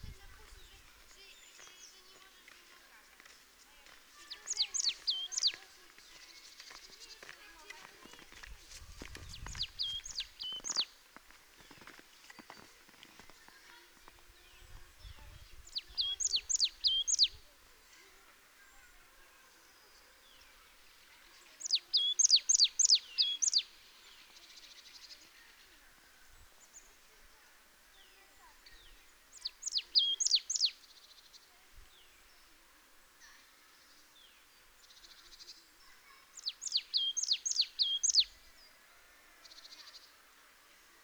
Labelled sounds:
Marsh Tit (Poecile palustris)
- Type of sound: song